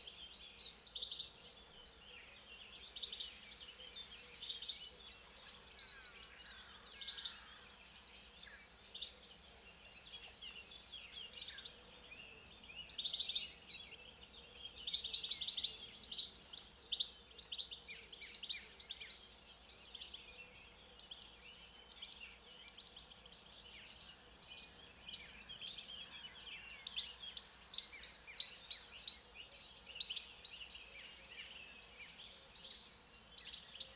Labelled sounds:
Common Swift (Apus apus)
- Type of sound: flight call